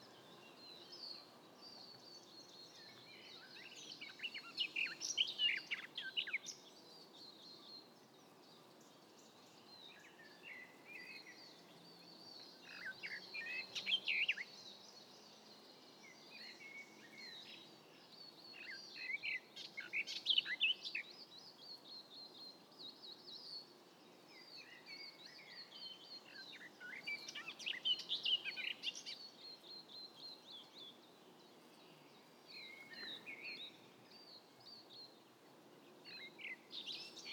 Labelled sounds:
Garden Warbler (Sylvia borin)
- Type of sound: imitation, song
- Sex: male
- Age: adult
- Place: Brumunddal, Langodden, Furnesfjorden, Norway
- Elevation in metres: 120
- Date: 2023-07-14 14:30
- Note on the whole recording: Duet Garden Warbler and Common Blackbird